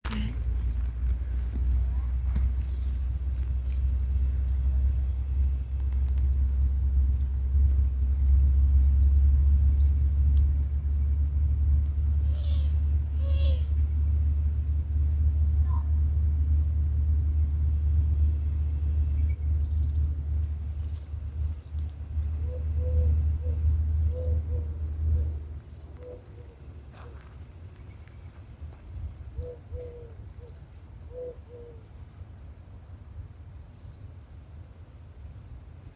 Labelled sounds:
Coal Tit (Periparus ater)
- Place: Barcelona Botanical Garden (near Barcelona), Barcelona, Catalunya, Spain
- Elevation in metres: 110
- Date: 2022-10-04 10:00